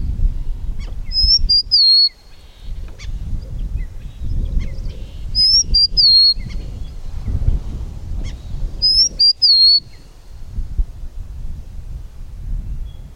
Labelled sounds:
Rufous-naped Lark (Mirafra africana)
- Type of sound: song